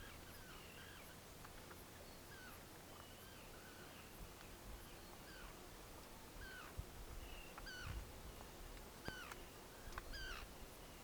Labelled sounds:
Common Tern (Sterna hirundo)